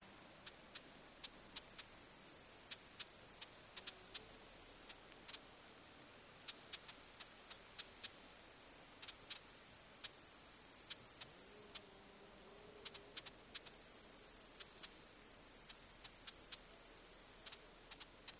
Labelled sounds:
Red-backed Shrike (Lanius collurio)
- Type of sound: call
- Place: Neretas pagasts, Nereta Municipality, Latvia
- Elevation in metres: 100
- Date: 2018-07-21 08:33